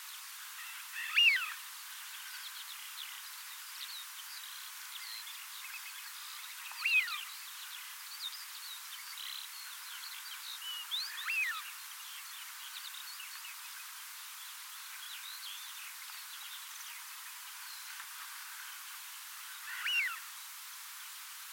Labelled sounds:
Eurasian Wigeon (Mareca penelope)
- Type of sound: call
- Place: Highland, Scotland, United Kingdom
- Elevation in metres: 120
- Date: 2016-05-08 06:00